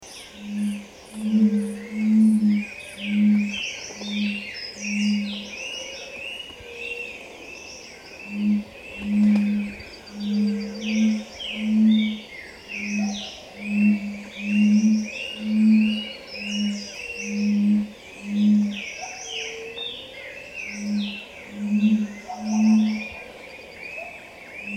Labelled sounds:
Red-ruffed Fruitcrow (Pyroderus scutatus)
- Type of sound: song
- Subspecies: scutatus
- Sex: male
- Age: adult
- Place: Parque Natural Augusto Rushi, São José dos Campos, SP, Brazil
- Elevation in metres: 750
- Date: 2021-09-03 07:00